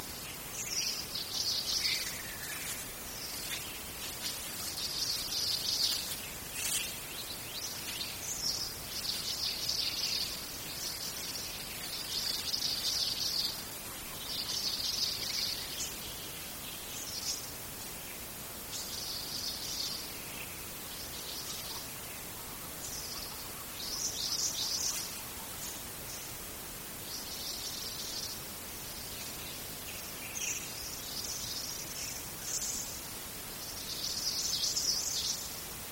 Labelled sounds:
Davison's Leaf Warbler (Phylloscopus intensior)
- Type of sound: song
- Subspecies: intensior
- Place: (Phnom Aoral) ឃុំ ត្រពាំងជោ, ស្រុកឱរ៉ាល់, ខេត្តកំពង់ស្ពឺ, Cambodia
- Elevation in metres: 1700
- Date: 2015-02-14 15:30